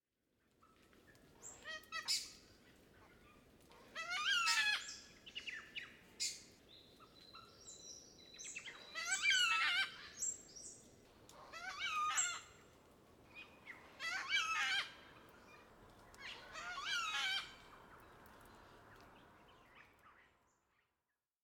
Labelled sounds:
Yellow-tailed Black Cockatoo (Zanda funerea)
- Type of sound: call
- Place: Royal National Park (near Wollongong), New South Wales, Australia
- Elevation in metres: 160
- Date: 2013-09-02 11:00